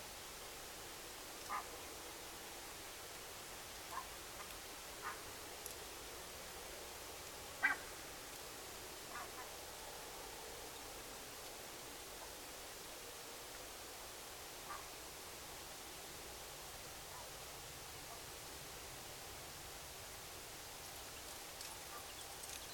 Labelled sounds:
Barnacle Goose (Branta leucopsis)
- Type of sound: nocturnal flight call
- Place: Hov, Uppsala, Uppsala län, Sweden
- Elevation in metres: 30
- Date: 2023-05-09 01:36